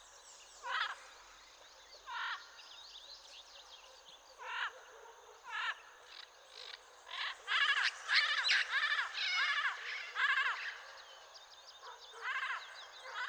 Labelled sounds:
Yellow-headed Amazon (Amazona oratrix)